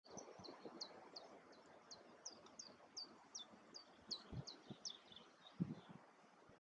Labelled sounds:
Common Chiffchaff (Phylloscopus collybita)
- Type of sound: song
- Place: Ausserferrera, Hinterrhein, Graubünden, Switzerland
- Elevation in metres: 1300
- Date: 2017-06-21 15:00